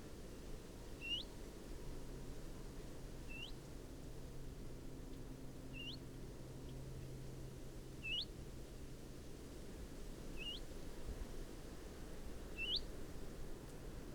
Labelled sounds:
Willow Warbler (Phylloscopus trochilus)
- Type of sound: call